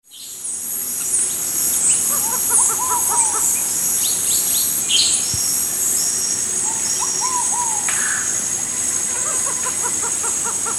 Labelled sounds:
Slaty-tailed Trogon (Trogon massena)
- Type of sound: male song
- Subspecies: australis
- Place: Esmeraldas: Humedal de Yalare, Ecuador
- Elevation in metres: 20
- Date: 2002-02-16 11:00